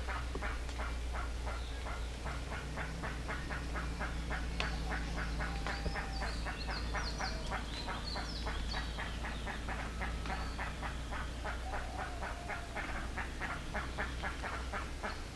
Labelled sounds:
Andean Guan (Penelope montagnii)
- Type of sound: call